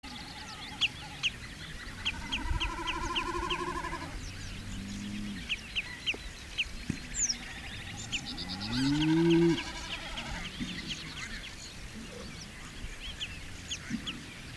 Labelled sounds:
Common Snipe (Gallinago gallinago)
- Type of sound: song
- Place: Khvadukasy, Krasnochetayskiy rayon, Chuvashia, Russian Federation
- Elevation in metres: 60
- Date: 2017-05-27 06:00